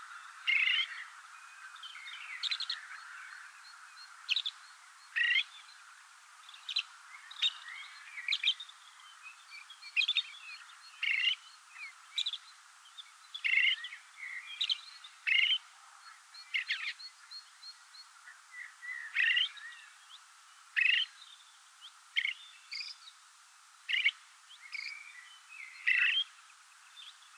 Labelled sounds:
Great Grey Shrike (Lanius excubitor)